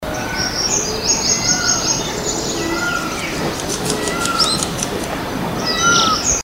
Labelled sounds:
Indian Peafowl (Pavo cristatus)
- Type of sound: song
- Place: The Estate, Sultanpur, Delhi, India
- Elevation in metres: 200
- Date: 2011-03-13
- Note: Quite often heard early in the morning